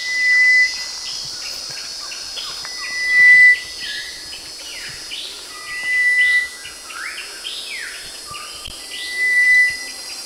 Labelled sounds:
Hook-billed Vanga (Vanga curvirostris)
- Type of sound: call